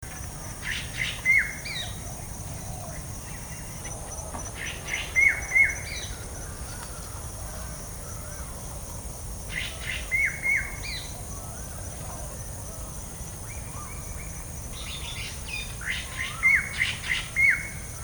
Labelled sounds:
Greater Racket-tailed Drongo (Dicrurus paradiseus)
- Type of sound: call
- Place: Mae Hia, Mueang Chiang Mai District, Chiang Mai, Thailand
- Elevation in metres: 340
- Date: 2019-01-15 17:30